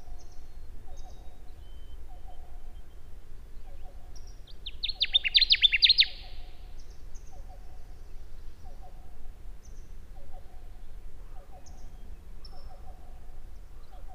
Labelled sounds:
Connecticut Warbler (Oporornis agilis)
- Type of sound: song